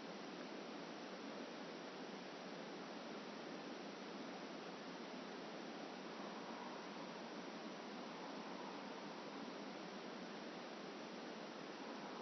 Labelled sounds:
Tawny Owl (Strix aluco)
- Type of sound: song